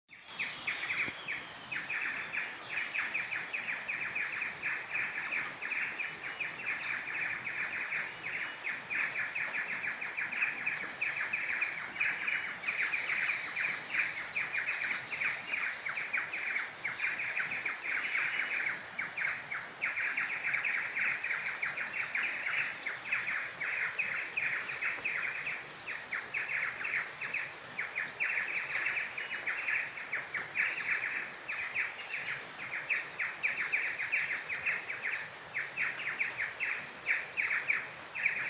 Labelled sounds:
Black-chested Jay (Cyanocorax affinis)
- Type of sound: alarm call
- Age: adult
- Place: El Valle de Antón, Coclé Province, Panama
- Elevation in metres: 600
- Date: 2021-08-16 06:48
- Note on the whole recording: A group appeared to be scolding something, but I couldn't determine what. Rain and a creek in the background